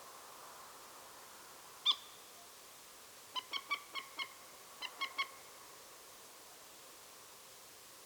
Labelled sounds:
Common Moorhen (Gallinula chloropus)
- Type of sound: flight call, nocturnal flight call
- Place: Tjele, Viborg Municipality, Central Denmark Region, Denmark
- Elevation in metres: 10
- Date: 2022-03-10 00:30